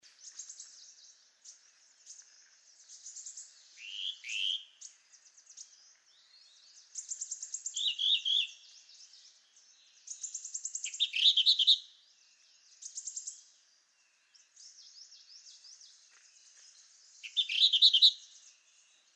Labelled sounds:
Firethroat (Calliope pectardens)
- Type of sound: song
- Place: Yaan Shi, Sichuan Sheng, China
- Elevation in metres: 2610
- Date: 2018-05-31 11:00